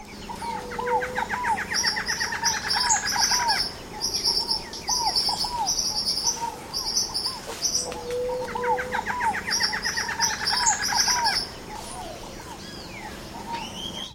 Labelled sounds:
Barred Antshrike (Thamnophilus doliatus)
- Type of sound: song
- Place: Los Llanos, Apure, Venezuela
- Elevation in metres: 90
- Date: 2010-02-14 00:00